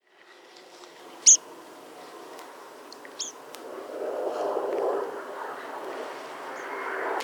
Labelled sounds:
Tree Pipit (Anthus trivialis)
- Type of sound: flight call, migrating bird
- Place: Gometz-le-Châtel, Essonne, Île-de-France, France
- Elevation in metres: 160
- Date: 2017-09-10 07:30